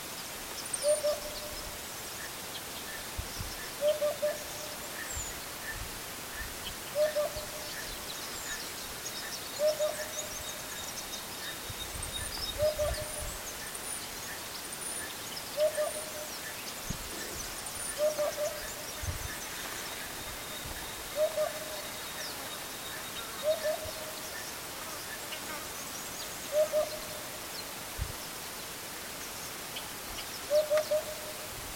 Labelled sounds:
African Hoopoe (Upupa africana)
- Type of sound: call
- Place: Graaff-Reinet, Western District, Eastern Cape, South Africa
- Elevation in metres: 850
- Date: 2017-11-06 11:30